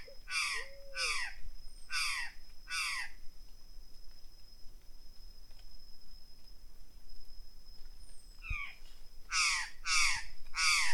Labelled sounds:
Curl-crested Jay (Cyanocorax cristatellus)